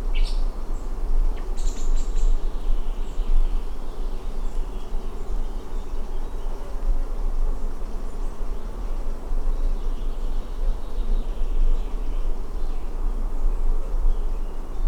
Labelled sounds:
Common Blackbird (Turdus merula)